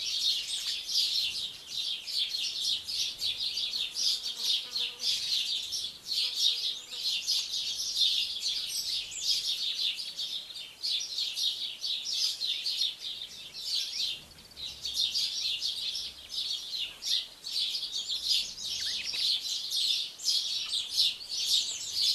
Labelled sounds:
House Sparrow (Passer domesticus)